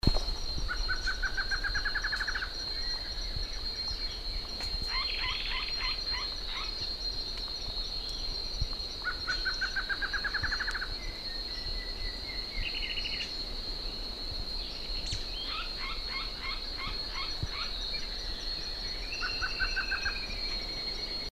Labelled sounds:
Planalto Slaty Antshrike (Thamnophilus pelzelni)
- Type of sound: song
- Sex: male
- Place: Chapada do Araripe (Ceara), Brazil
- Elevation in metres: 440
- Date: 2012-12-01 07:00